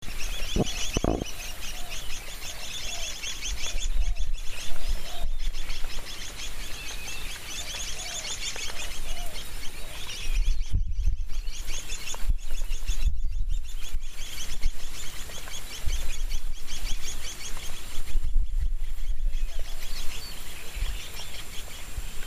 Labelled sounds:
Chestnut Munia (Lonchura atricapilla)
- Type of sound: call
- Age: adult
- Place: Wakema (near Ka Ka Taik), Myaungmya, Ayeyarwady, Myanmar
- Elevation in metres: 0
- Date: 2023-04-06 17:30